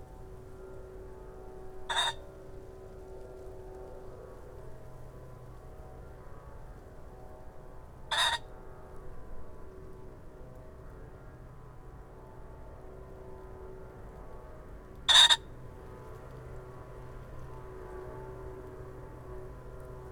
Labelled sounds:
Common Pheasant (Phasianus colchicus)
- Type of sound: call
- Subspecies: colchicus
- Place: Ryedale District (near Helperthorpe), North Yorkshire, England, United Kingdom
- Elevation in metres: 80
- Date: 2024-01-09 08:07